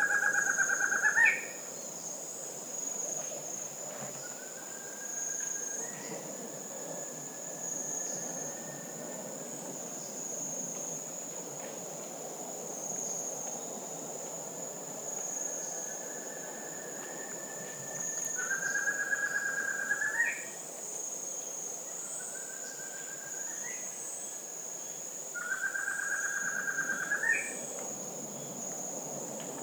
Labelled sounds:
Black-crowned Antshrike (Thamnophilus atrinucha)
- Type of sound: song